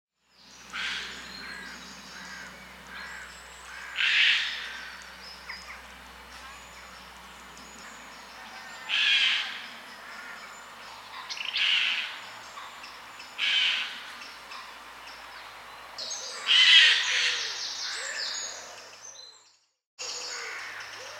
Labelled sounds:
Eurasian Jay (Garrulus glandarius)
- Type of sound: call
- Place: Braintree District (near Earls Colne), Essex, England, United Kingdom
- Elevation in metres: 70
- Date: 2014-06-26 06:30